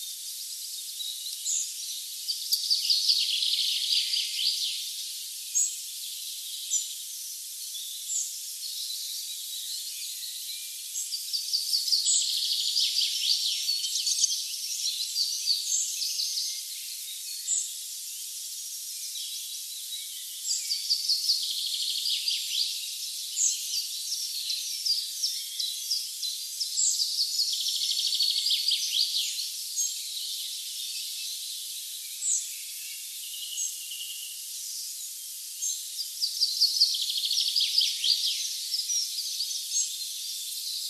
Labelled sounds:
Hawfinch (Coccothraustes coccothraustes)
- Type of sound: song